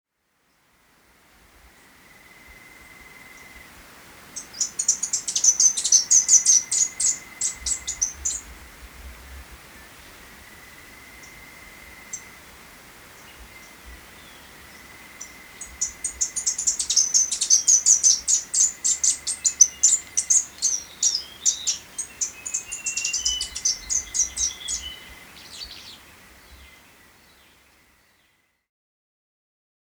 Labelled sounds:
Three-striped Warbler (Basileuterus tristriatus)
- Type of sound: song
- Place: Peru